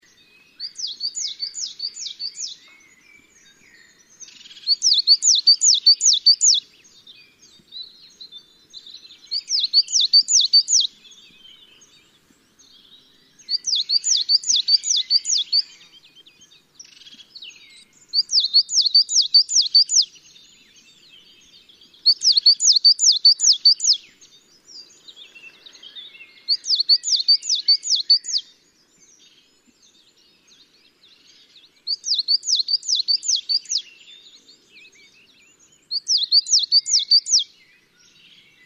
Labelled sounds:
Coal Tit (Periparus ater)
- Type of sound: song
- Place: Rasos de Peguera, Bergueda, Catalunya, Spain
- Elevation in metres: 900
- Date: 2011-05-21 12:24